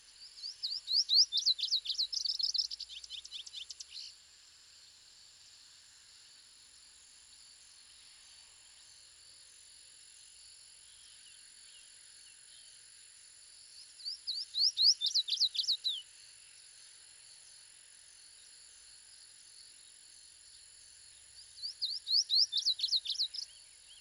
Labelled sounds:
Cinnamon-rumped Seedeater (Sporophila torqueola)
- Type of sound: song
- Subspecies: atriceps
- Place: Privanzas Los Mochis Ahome, Sinaloa, Mexico
- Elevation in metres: 10
- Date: 2019-08-02 07:00